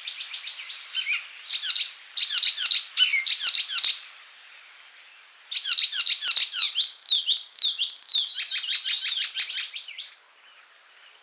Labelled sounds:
Icterine Warbler (Hippolais icterina)